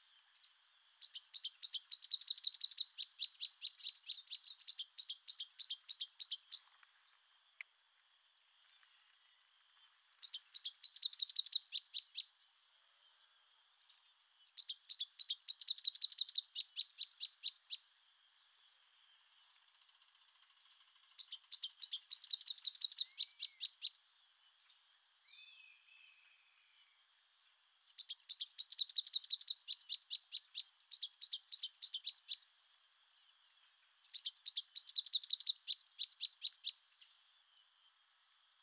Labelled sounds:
Rufous-capped Warbler (Basileuterus rufifrons)
- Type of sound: song